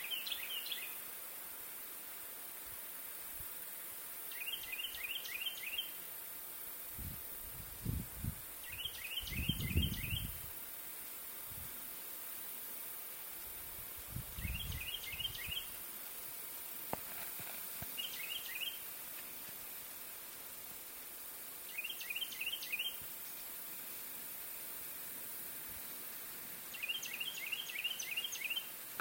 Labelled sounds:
Carolina Wren (Thryothorus ludovicianus)
- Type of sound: song
- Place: Holdenville, Hughes County, Oklahoma, United States
- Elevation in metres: 260
- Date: 2014-10-25 09:30